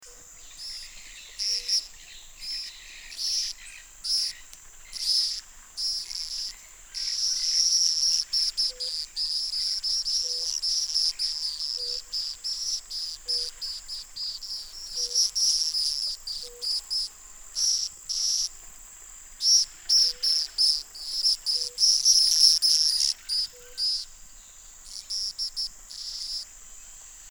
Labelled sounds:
Neotropical Palm Swift (Tachornis squamata)
- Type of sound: call
- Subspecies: semota
- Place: Mitu, Vaupes, Colombia
- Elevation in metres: 190
- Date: 2011-06-10 13:30
- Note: natural vocalization; calls from three birds chasing each other